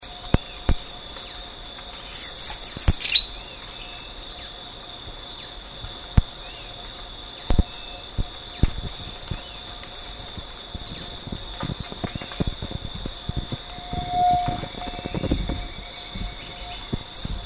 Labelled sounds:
Choco Brushfinch (Atlapetes crassus)
- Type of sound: song
- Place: Parque Natural Tatama, Colombia
- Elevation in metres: 2500
- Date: 2013-03-25 07:00